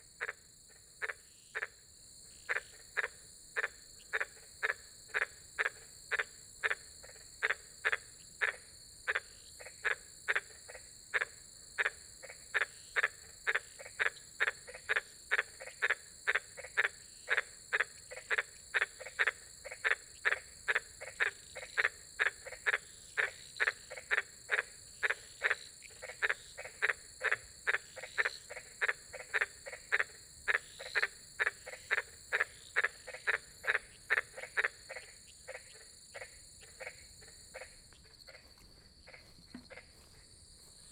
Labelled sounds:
White-lipped Tree Frog (Nyctimystes infrafrenatus)
- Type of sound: advertisement call
- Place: near Bramston Beach, Cairns Regional, Queensland, Australia
- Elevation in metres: 10
- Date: 2020-01-20 20:00